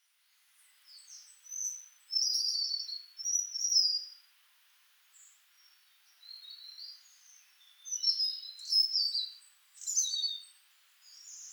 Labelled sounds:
White-gorgeted Flycatcher (Anthipes monileger)
- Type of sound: song
- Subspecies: leucops
- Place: Tad Fane, Paksong KM38, Champasak, Laos
- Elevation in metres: 950
- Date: 2022-02-01 06:30